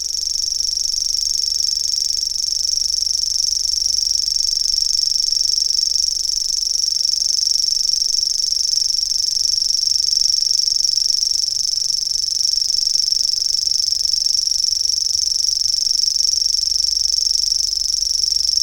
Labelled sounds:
Common Grasshopper Warbler (Locustella naevia)
- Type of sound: song